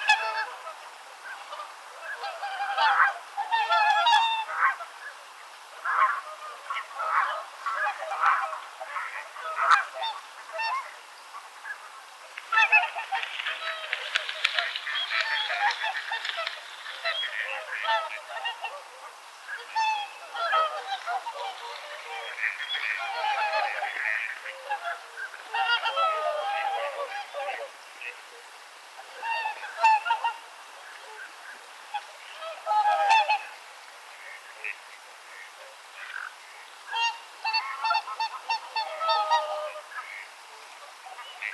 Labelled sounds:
Whooper Swan (Cygnus cygnus)